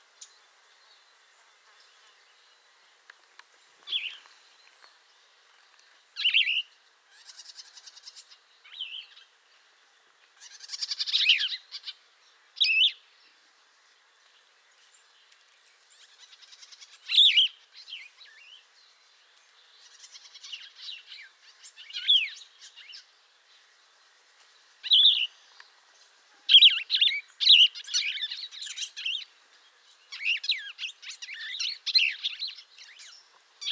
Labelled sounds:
Plumbeous Vireo (Vireo plumbeus)
- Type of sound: song